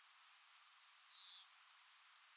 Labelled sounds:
Redwing (Turdus iliacus)
- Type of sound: aberrant, nocturnal flight call
- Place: Marly-le-Roi, Yvelines, Île-de-France, France
- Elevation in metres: 100
- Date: 2020-11-07 00:51
- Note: Nocturnal call. Recorded at about the same time as several calls of redwings